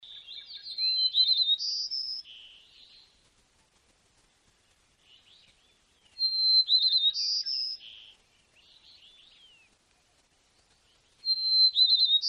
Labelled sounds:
White-crowned Sparrow (Zonotrichia leucophrys)
- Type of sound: song
- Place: Muddy River, Denali National Preserve, Alaska, United States
- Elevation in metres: 189
- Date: 2015-06-07 03:06
- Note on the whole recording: Mixed paper birch - quaking aspen woodland about 10 - 15 meters from Muddy River, a sinuous watercourse with many sloughs. A band of dense lakes and muskeg begins about 500 meters from the site location. Recording amplified +8 dBu for clarity